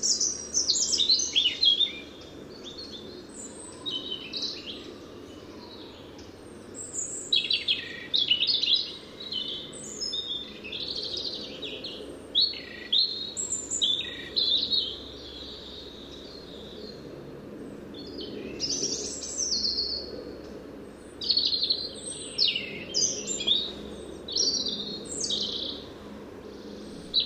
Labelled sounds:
European Robin (Erithacus rubecula)
- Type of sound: song